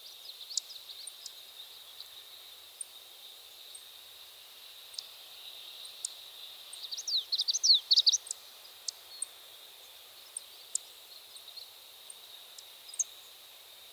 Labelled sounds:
Savannah Sparrow (Passerculus sandwichensis)